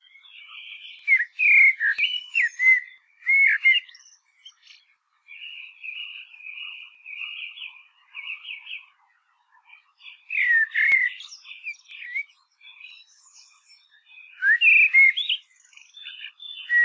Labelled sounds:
Common Blackbird (Turdus merula)
- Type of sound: song
- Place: Corenc, France
- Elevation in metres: 750
- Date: 2012-04-29 19:30